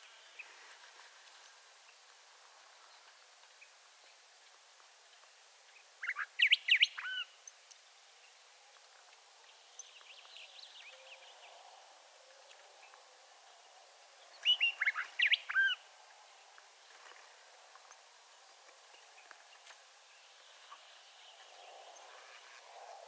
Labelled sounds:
Curve-billed Thrasher (Toxostoma curvirostre)